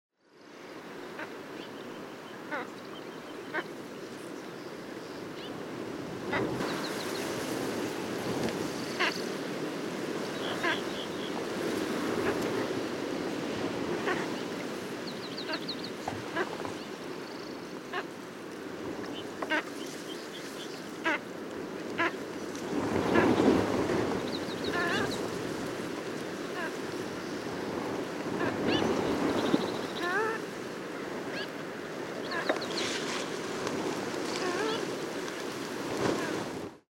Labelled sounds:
White-tufted Grebe (Rollandia rolland)
- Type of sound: call
- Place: Torres del Paine, XII Región, Chile
- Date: 2018-12-13 16:00